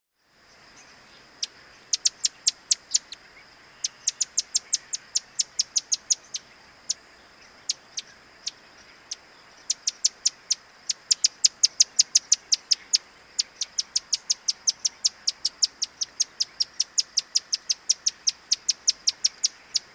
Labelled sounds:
Verdin (Auriparus flaviceps)
- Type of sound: call
- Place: Salton Sea NWR headquarters, California, United States
- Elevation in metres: -70
- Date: 2019-08-03 06:20